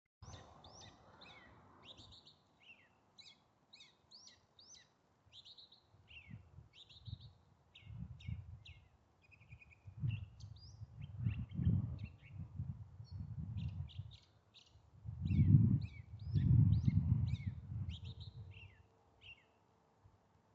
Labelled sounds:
California Thrasher (Toxostoma redivivum)
- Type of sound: song
- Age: adult
- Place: Whitney Canyon Park, Santa Clarita, Los Angeles County, California, United States
- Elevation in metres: 435
- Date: 2021-01-26 12:51
- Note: The bird was very vocal and loud, around 6 inches in height, and perched on top of a dead tree in the middle of an open area. The immediate vicinity is a dry, hilly area with lots of oaks and low-lying bushes. Unfortunately, the bird was too far to see the details of its plummage, but it had a round, darker body with a longer tail that stuck straight out the back. Its beak was long and skinny. I made another recording of this bird only a few minutes afterwards: XC625528